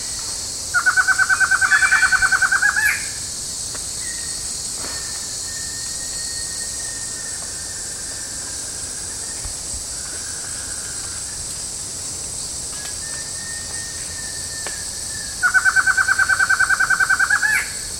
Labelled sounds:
Black-crowned Antshrike (Thamnophilus atrinucha)
- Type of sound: song
- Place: Soberanía National Park, Colon, Colon, Panama
- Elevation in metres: 150
- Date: 2014-07-25 11:00